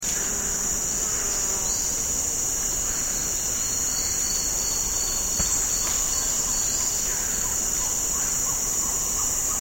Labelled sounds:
Pied Puffbird (Notharchus tectus)
- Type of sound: song
- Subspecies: tectus
- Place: Paragominas, PA, Brazil, Bacia 549
- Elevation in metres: 549
- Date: 2011-05-23 08:10